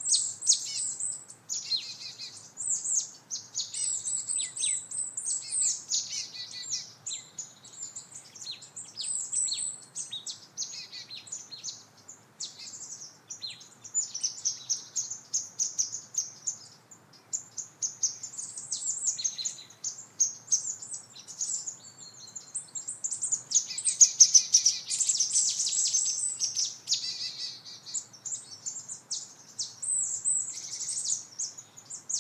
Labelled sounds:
Marsh Tit (Poecile palustris)
- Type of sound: call